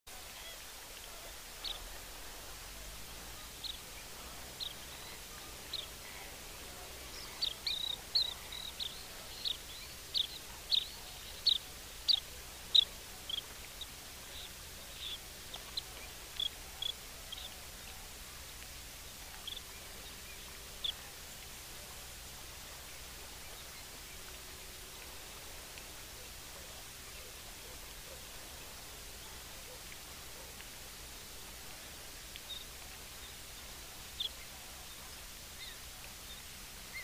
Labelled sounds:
Curlew Sandpiper (Calidris ferruginea)
- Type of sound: call
- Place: salinas de bonanza, sanlúcar de barrameda, cádiz, andalucía, Spain
- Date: 2016-08-07